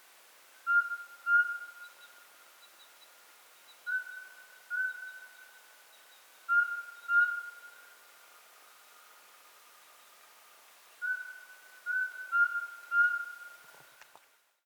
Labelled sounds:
Mountain Scops Owl (Otus spilocephalus)
- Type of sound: song